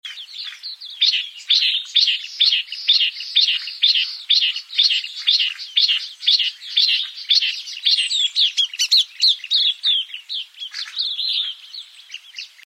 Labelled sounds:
Yellow-breasted Apalis (Apalis flavida)
- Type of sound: call
- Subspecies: florisuga
- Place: Bathurst, South Africa
- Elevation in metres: 200
- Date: 2010-09-09 7:31